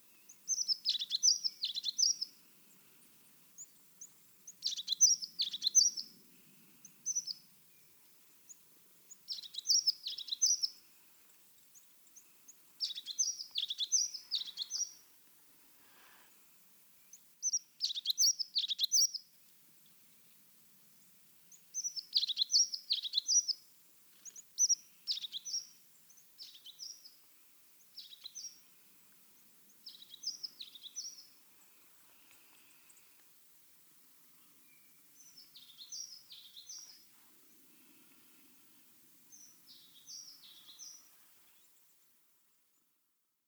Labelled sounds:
European Crested Tit (Lophophanes cristatus)
- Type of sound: song